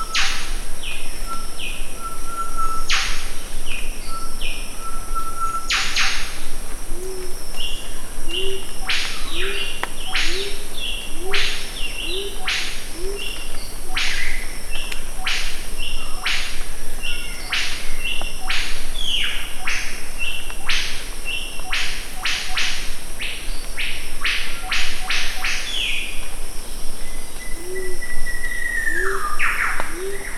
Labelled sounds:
Oriole Whistler (Pachycephala orioloides)
- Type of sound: song